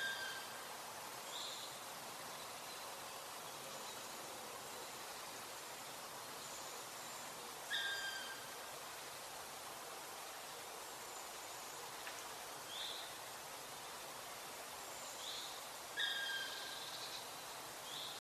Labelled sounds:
Black Woodpecker (Dryocopus martius)